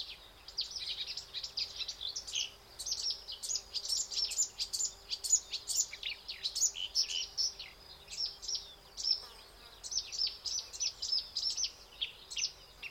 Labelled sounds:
Marsh Warbler (Acrocephalus palustris)
- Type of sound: song